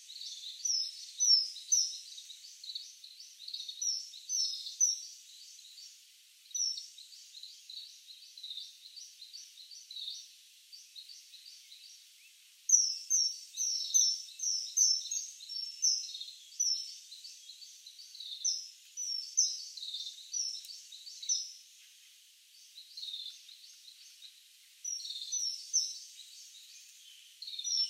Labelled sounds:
Common Kingfisher (Alcedo atthis)
- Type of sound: call